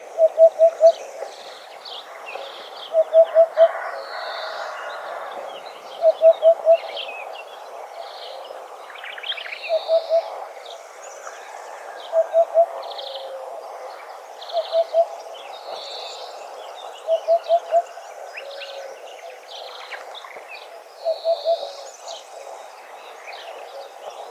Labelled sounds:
Eurasian Hoopoe (Upupa epops)
- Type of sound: song
- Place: Mourèze, Hérault, Occitanie, France
- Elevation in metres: 280
- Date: 2017-05-08 09:00